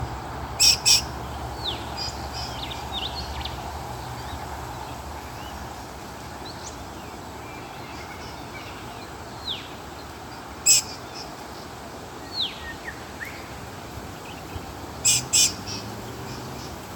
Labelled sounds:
Brown Honeyeater (Lichmera indistincta)
- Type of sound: call
- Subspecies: ocularis
- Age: adult
- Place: Aspley, Brisbane City, Queensland, Australia
- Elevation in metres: 30
- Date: 2020-10-13 14:58